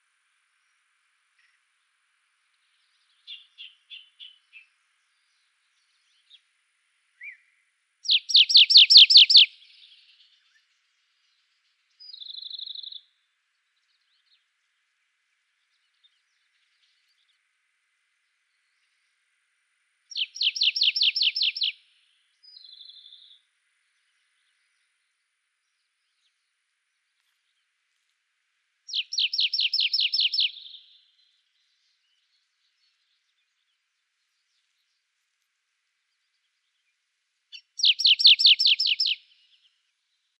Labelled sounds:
Canyon Towhee (Melozone fusca)
- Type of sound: song